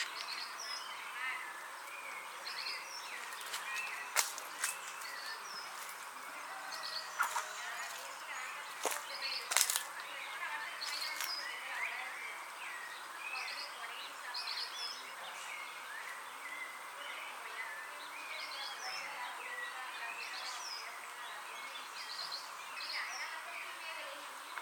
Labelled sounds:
Spectacled Parrotlet (Forpus conspicillatus)
- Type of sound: song
- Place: Cereté, Córdoba, Colombia
- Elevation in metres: 10
- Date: 2016-05-04 16:30
- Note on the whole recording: Perched on telephone wire in low-density residential neighborhood adjacent to cattle pasture. Recording edited for clarity